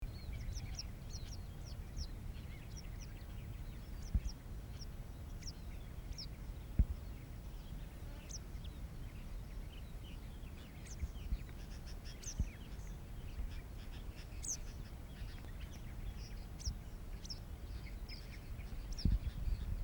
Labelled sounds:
Eastern Yellow Wagtail (Motacilla tschutschensis)
- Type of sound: flight call
- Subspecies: tschutschensis
- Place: Serangan island (west), Bali, Indonesia
- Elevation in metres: 0
- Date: 2015-10-28 08:00